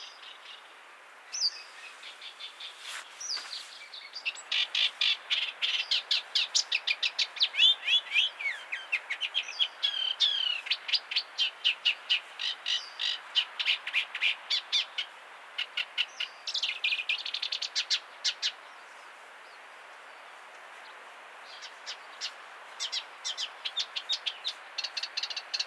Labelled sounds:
Icterine Warbler (Hippolais icterina)
- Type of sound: song